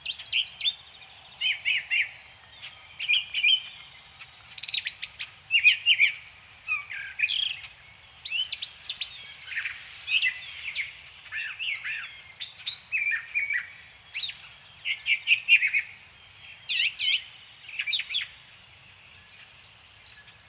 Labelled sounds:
Brown Thrasher (Toxostoma rufum)
- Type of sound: song